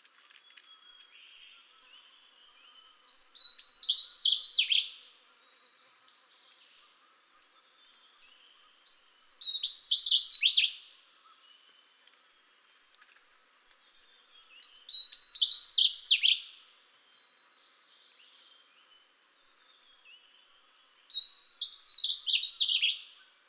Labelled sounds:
Slaty-bellied Tesia (Tesia olivea)
- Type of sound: song